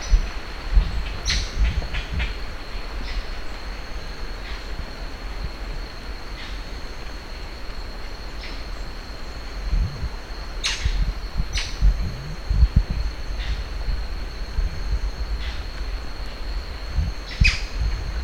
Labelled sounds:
Black-headed Saltator (Saltator atriceps)
- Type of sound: call